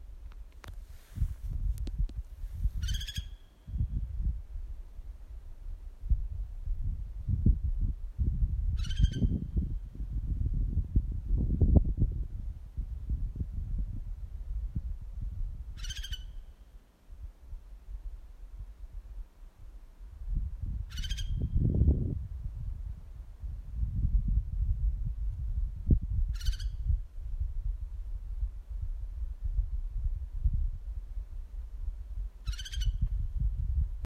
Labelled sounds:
Northern Hawk-Owl (Surnia ulula)
- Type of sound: alarm call